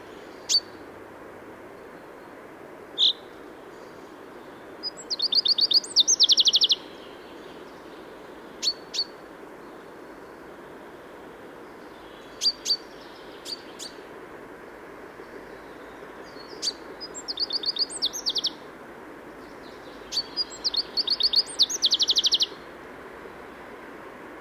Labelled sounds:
Common Chaffinch (Fringilla coelebs)